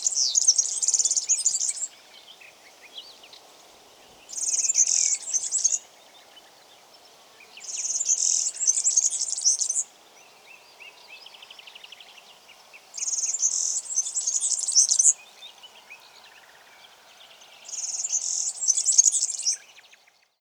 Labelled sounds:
European Serin (Serinus serinus)
- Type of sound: song